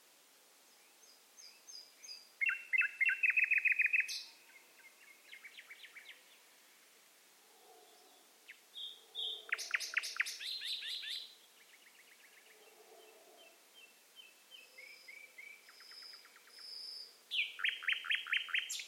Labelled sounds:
Common Nightingale (Luscinia megarhynchos)
- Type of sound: song